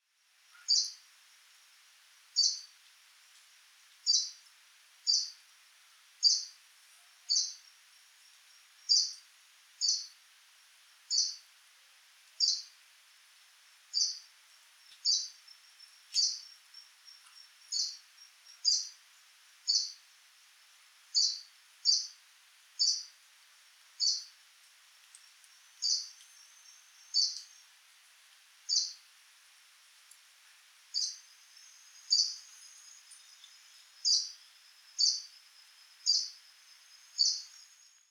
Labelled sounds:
Alström's Warbler (Phylloscopus soror)
- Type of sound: call
- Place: Tad Fane, Paksong KM38, Champasak, Laos
- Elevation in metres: 950
- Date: 2022-01-29 17:30